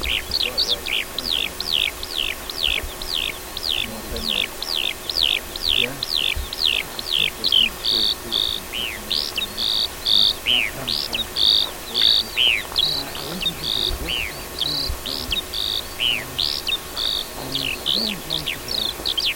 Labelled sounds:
Oriental Skylark (Alauda gulgula)
- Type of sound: song